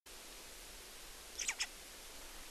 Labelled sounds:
Ring Ouzel (Turdus torquatus)
- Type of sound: call
- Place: campos de hernán perea, sierra de segura, jaén, andalucía, Spain
- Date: 2016-10-30